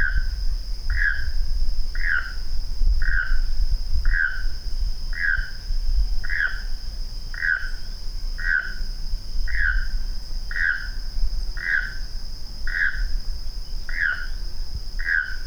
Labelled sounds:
Choco Toucan (Ramphastos brevis)
- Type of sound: song